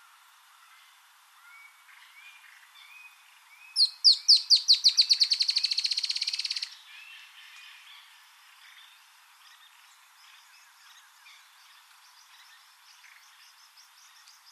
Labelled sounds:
Dusky-tailed Antbird (Drymophila malura)
- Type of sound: song